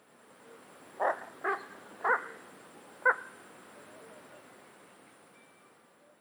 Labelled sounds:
Squacco Heron (Ardeola ralloides)
- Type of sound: call
- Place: Le Firdou, Kolda, Casamance, Senegal
- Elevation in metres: 10
- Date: 2019-05-14 18:30
- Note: Call in flight shortly after take-off